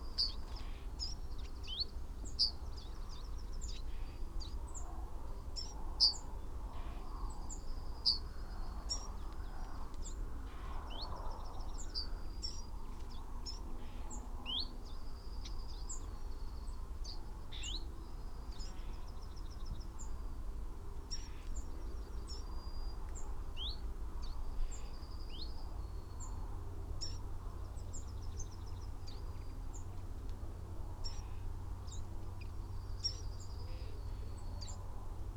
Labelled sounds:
Common Chiffchaff (Phylloscopus collybita)